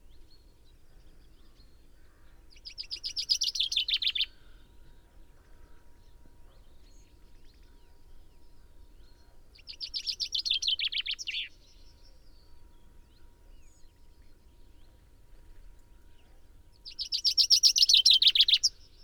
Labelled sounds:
Common Chaffinch (Fringilla coelebs)
- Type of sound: song
- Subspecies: coelebs
- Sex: male
- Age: adult
- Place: Ryedale District (near Helperthorpe), North Yorkshire, England, United Kingdom
- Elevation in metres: 80
- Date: 2023-02-26 06:34